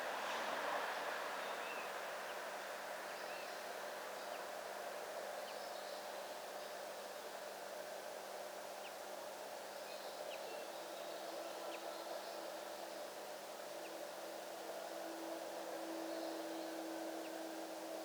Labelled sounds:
Common Chaffinch (Fringilla coelebs)
- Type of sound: flight call, nocturnal flight call
- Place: Aljarafe (near Sanlúcar la Mayor), Sevilla, Andalucía, Spain
- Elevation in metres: 140
- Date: 2024-03-07 05:00
- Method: in the hand